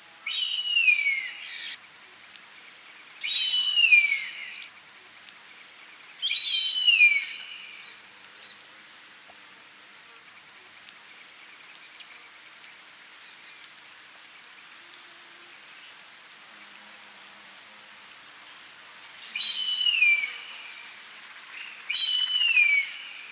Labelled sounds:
Harpy Eagle (Harpia harpyja)
- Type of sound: call